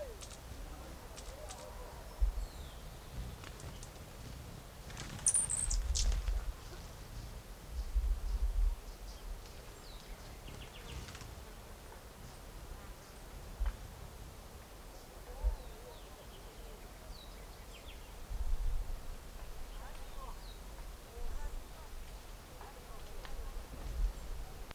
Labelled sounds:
Sparkling Violetear (Colibri coruscans)